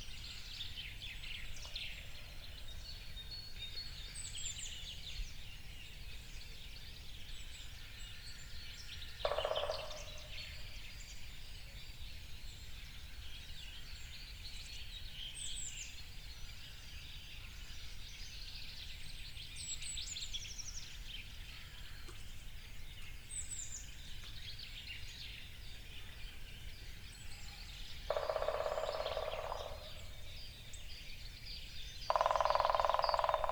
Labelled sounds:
Black Woodpecker (Dryocopus martius)
- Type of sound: drumming